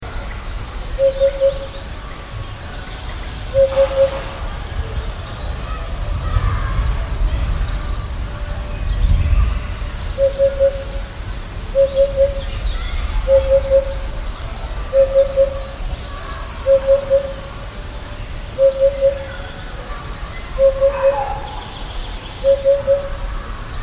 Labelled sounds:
Eurasian Hoopoe (Upupa epops)
- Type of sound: song
- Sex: male
- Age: adult
- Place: Razëm, Malësi e Madhe, Qarku i Shkodrës, Albania
- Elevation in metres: 1100
- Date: 2023-06-11 12:00
- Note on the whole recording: Audio normalized. A pair of Hoopoe's nest here in the village, in which there are European Beech trees, Black Pines and mirabelle plum fruit trees. The Hoopoe's spend a lot of time foraging insects from the open ground between the trees. The bird sings normally from the trees rather than the floor. The pair have a chick in a hole under a wall